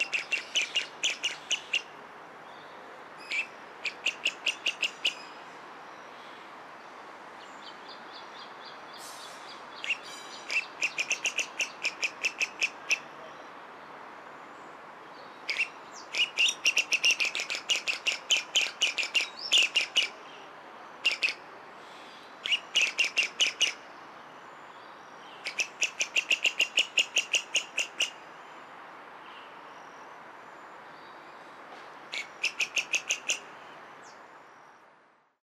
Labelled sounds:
Raja Shelduck (Radjah radjah)
- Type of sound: call